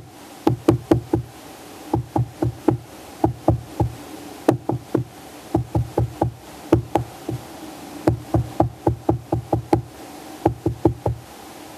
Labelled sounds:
Black Woodpecker (Dryocopus martius)
- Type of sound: drumming